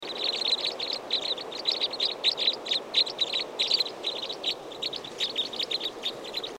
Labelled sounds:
Red Crossbill (Loxia curvirostra)
- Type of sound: flight call
- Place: Taipalsaari, Lappeenranta, South Karelia, Finland
- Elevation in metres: 90
- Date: 2018-07-07 06:00
- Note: Migrating flock. During 1 hour 20 minutes counted 1500 migrating Glip Crossbills